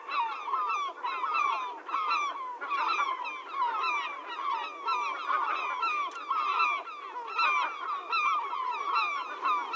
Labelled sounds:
European Herring Gull (Larus argentatus)
- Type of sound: alarm call, call
- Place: Kveøya, Kvæfjord kommune, Troms, Norway
- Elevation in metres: 90
- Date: 2017-04-09 08:00